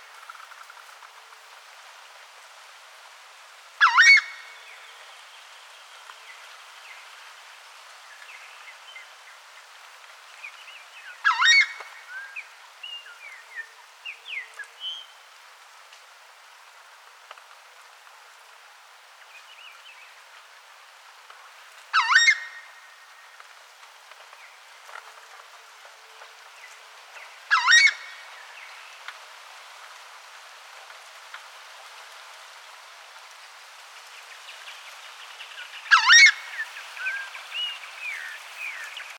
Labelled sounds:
Southern Screamer (Chauna torquata)
- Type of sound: call